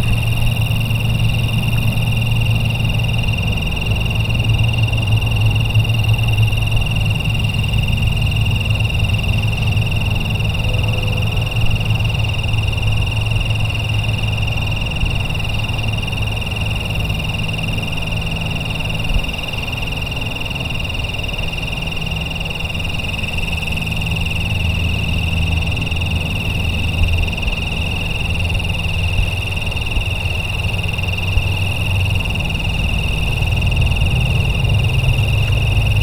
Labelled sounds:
Four-spotted tree cricket (Oecanthus quadripunctatus)
- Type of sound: calling song
- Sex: male
- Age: adult
- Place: Croton Point Park, Croton-on-Hudson, Westchester County, New York, United States
- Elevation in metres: 30
- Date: 2023-09-22 21:00
- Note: Very low and slow due to cold temperature. I notice some variation in pitch (less in pulse rate) between several individuals at this location